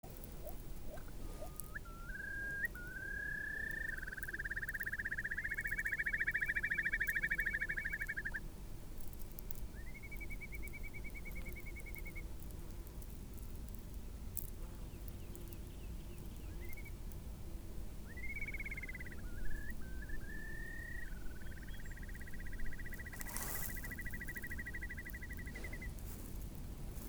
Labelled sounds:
Eurasian Whimbrel (Numenius phaeopus)
- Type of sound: call, song
- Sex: female, male
- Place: Purovsky District, Yamalo-Nenets Autonomous Okrug, Russian Federation
- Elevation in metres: 110
- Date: 2018-06-09 19:00